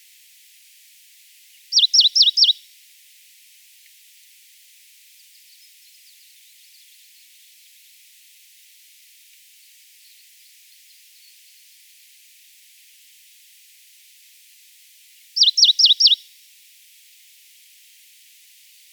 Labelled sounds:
Dusky Warbler (Phylloscopus fuscatus)
- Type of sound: song